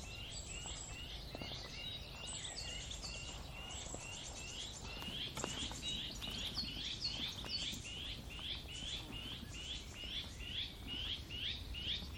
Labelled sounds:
Common Whitethroat (Curruca communis)